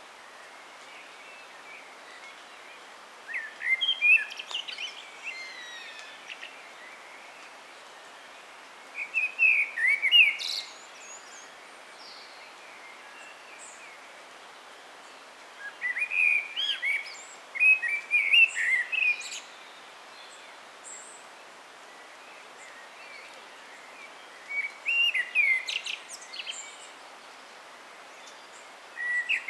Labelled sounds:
Common Blackbird (Turdus merula)
- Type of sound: song